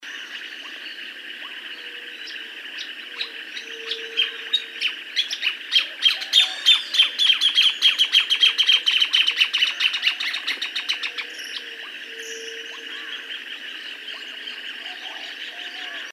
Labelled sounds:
Greater Thornbird (Phacellodomus ruber)
- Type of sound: call, song
- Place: Trinidad, Cercado, Beni Department, Bolivia
- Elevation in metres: 160
- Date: 2016-09-01 05:30
- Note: Natural duet from a pair perched on nest about in bare tree about 2m up in open seasonally flooded campo with small trees scattered